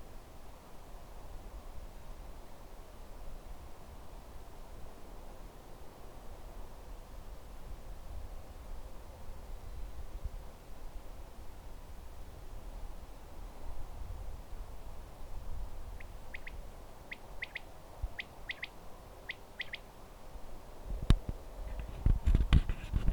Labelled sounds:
Common Quail (Coturnix coturnix)
- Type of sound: song